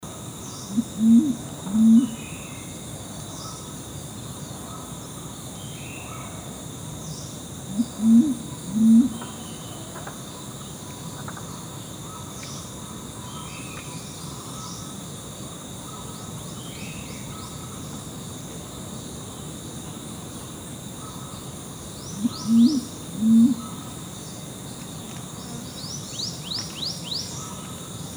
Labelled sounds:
Mountain Imperial Pigeon (Ducula badia)
- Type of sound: song
- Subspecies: griseicapilla
- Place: east of Ho Tuyen Lam Lake, Dalat Plateau, Lam Ha District, Lâm Đồng, Vietnam
- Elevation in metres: 1500
- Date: 2014-03-09 07:53